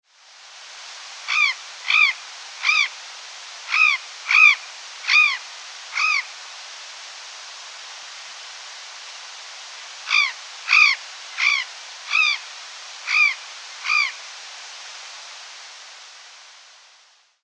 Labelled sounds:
Azure Jay (Cyanocorax caeruleus)
- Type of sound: call
- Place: Rancho Centaurus, SF de Paula, Rio Grande do Sul, Brazil
- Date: 2007-05-07